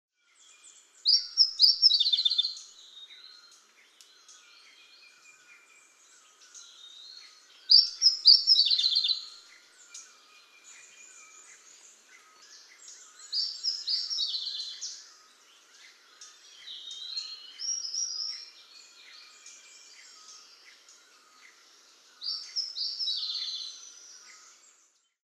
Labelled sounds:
White-spectacled Warbler (Phylloscopus intermedius)